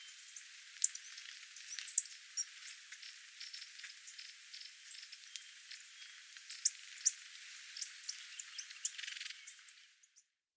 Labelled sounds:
Bay-chested Warbling Finch (Castanozoster thoracicus)
- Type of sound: call
- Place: Pico da Caledônia, Nova Friburgo, RJ, Brazil
- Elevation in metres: 1800
- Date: 2015-09-04 11:00